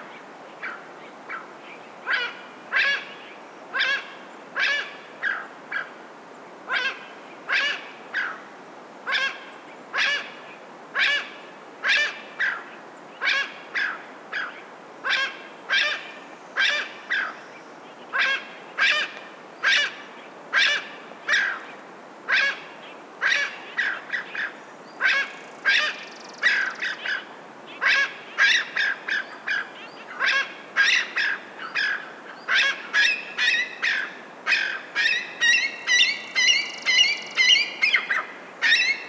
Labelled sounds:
Verreaux's Monal-Partridge (Tetraophasis obscurus)
- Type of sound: song